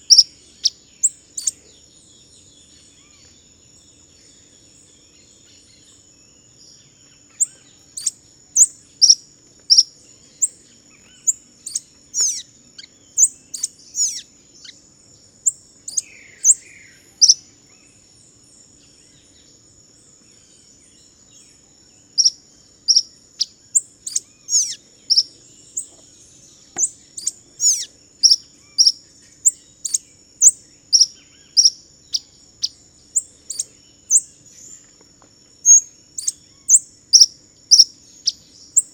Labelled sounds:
Scaly-breasted Hummingbird (Phaeochroa cuvierii)
- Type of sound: song